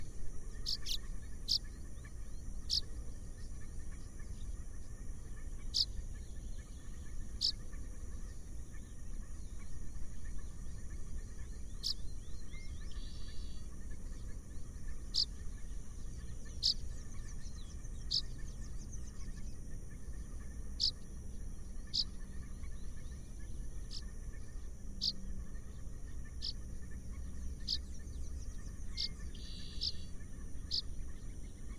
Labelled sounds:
Mangrove Swallow (Tachycineta albilinea)
- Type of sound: call
- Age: juvenile
- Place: Minatitlan, refineria de SAnta Alejandrina, Veracruz, Mexico
- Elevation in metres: 40
- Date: 2014-07-24 09:00
- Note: adult around and fledging calling